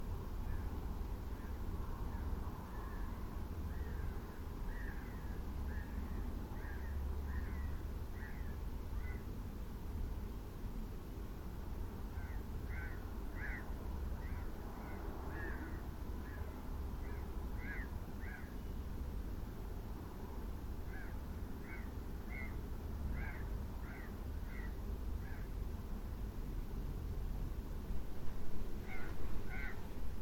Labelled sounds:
Black-headed Gull (Chroicocephalus ridibundus)
- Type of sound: nocturnal flight call
- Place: Region Hannover (near Uetze), Niedersachsen, Germany
- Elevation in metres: 60
- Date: 2021-03-20 23:55
- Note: Nocmig session. Audio unchanged, no modification. Any help welcome. My only idea is some kind of gull. THANK YOU!